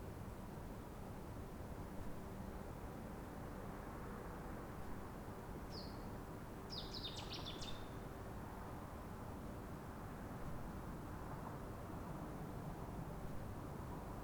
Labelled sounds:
Cetti's Warbler (Cettia cetti)
- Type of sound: song